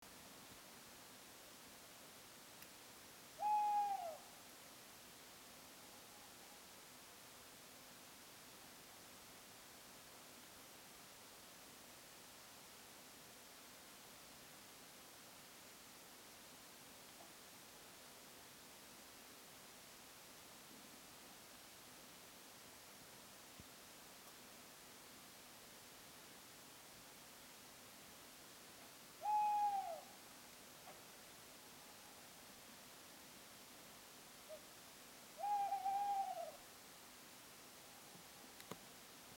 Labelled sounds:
Tawny Owl (Strix aluco)
- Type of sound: call
- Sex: male
- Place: Loen, Sogn og Fjordane, Sande, Norway
- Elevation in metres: 30
- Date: 2014-02-11 01:30